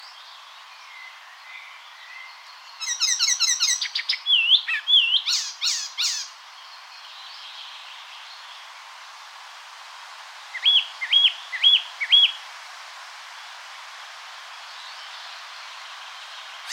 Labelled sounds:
Icterine Warbler (Hippolais icterina)
- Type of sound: song
- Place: Sandemar, Sweden
- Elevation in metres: 10
- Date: 2019-05-30 09:00